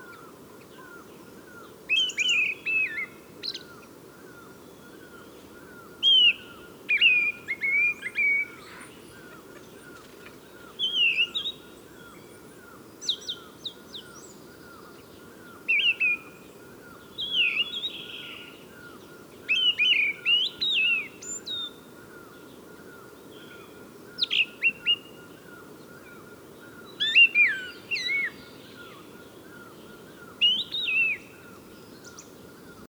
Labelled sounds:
Grey-winged Blackbird (Turdus boulboul)
- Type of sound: song